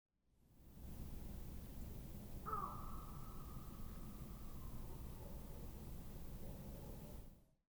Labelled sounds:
Eurasian Bittern (Botaurus stellaris)
- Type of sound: nocturnal flight call
- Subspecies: stellaris
- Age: adult
- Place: Leoncin, Poland
- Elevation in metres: 70
- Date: 2020-03-18 02:00